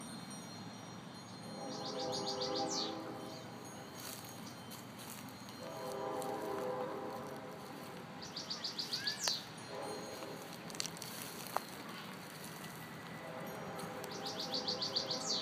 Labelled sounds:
Dark-eyed Junco (Junco hyemalis)
- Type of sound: song
- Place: Grand Av:Perkins St (near Oakland), Alameda County, California, United States
- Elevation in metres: 10
- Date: 2016-03-27 12:00
- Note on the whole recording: Very atypical song